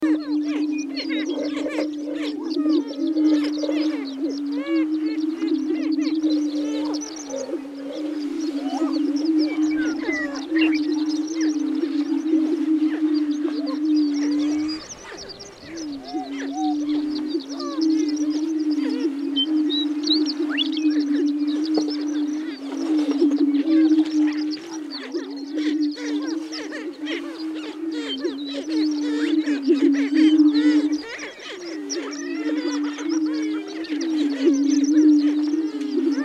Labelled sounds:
Greater Prairie Chicken (Tympanuchus cupido)
- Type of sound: call
- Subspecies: pinnatus
- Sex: male
- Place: Wray, Yuma Co., Colorado, United States
- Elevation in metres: 1100
- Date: 2015-04-18 05:30